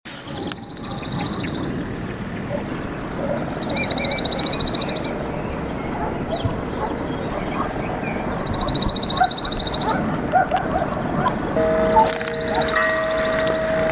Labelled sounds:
Cirl Bunting (Emberiza cirlus)
- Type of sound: song
- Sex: male
- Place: Pedras Salgadas, Vila Pouca de Aguiar, Vila Real, Portugal
- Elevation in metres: 600
- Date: 2015-04-02 07:00